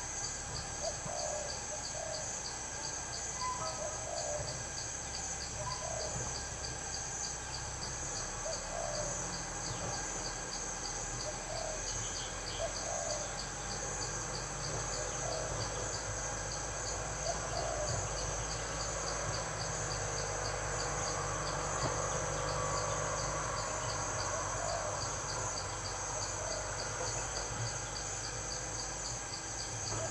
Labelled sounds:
Spotted Dove (Spilopelia chinensis)
- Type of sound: song